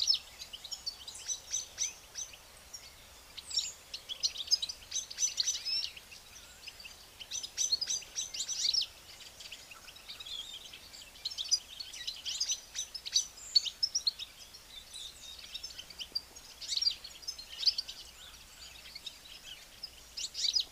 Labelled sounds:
Redwing (Turdus iliacus)